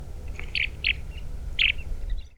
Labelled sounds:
Curlew Sandpiper (Calidris ferruginea)
- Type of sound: call, flight call
- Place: Hyères, Var, Provence-Alpes-Côte d'Azur, France
- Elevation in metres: 0
- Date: 2020-04-29 19:55